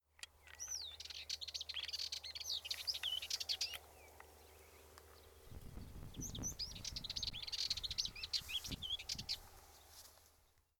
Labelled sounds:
Sardinian Warbler (Curruca melanocephala)
- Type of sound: song
- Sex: male
- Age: adult
- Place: PN Ria Formosa--salinas do Ramalhete (near Faro), Faro, Faro, Portugal
- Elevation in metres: 0
- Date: 2022-05-18 07:30